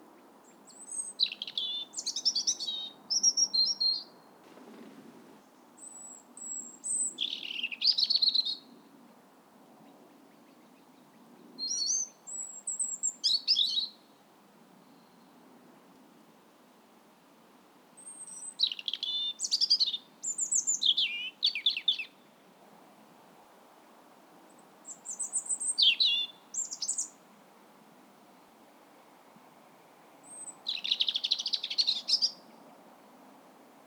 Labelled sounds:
European Robin (Erithacus rubecula)
- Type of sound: song
- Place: Basildon District (near Billericay), Essex, England, United Kingdom
- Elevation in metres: 60
- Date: 2015-09-20 19:00
- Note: Recorded just as it was getting dark